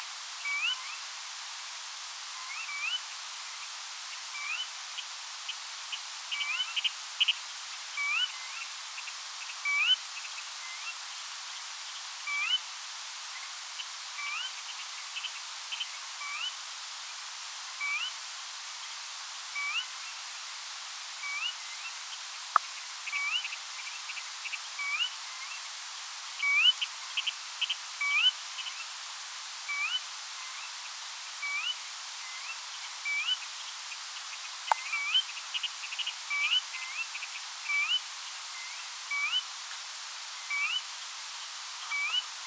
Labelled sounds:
Sora (Porzana carolina)
- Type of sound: call
- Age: adult
- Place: Klamath Marsh National Wildlife Refuge, Oregon, United States
- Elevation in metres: 1400
- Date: 2021-05-31 21:49